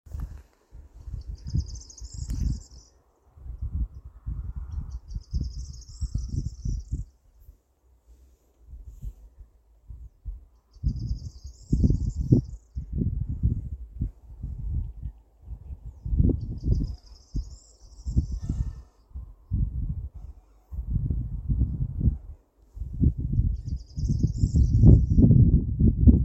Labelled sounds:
Corn Bunting (Emberiza calandra)
- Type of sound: song
- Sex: male
- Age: adult
- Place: East Cambridgeshire District (near Queen Adelaide), Cambridgeshire, England, United Kingdom
- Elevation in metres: 0
- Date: 2022-05-07 15:30
- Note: Original recording, no modifications. Farmland lowland habitat, side of arable fields. Flock of ca. 8+ corn buntings many singing, initially seen if fields and recording taken underneath a solitary willow tree where singing birds were perched at the time. Apparently all adults, singing males in this recording. Slight wind on recording